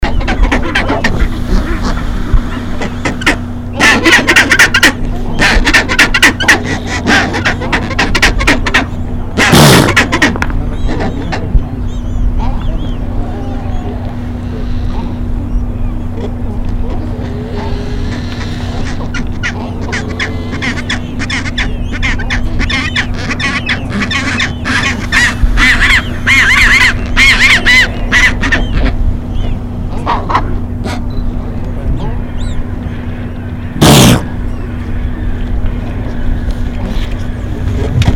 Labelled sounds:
Chinstrap Penguin (Pygoscelis antarcticus)
- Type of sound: begging call, song
- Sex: female, male
- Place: Petermann Island, Antarctica
- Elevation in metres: 50
- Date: 2005-01-13 16:00
- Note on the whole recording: There were elephant seals around and they were grunting when we went somewhat near them. You can hear them at 10 sec, 34 sec and around 50 sec. Kelp Gull can be heard at 1.06 min